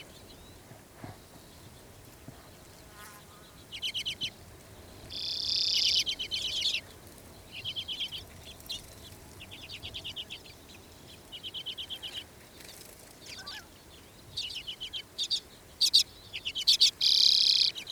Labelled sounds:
Arctic Redpoll (Acanthis hornemanni)